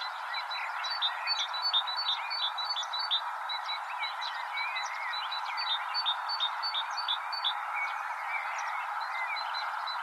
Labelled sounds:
Great Tit (Parus major)
- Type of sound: song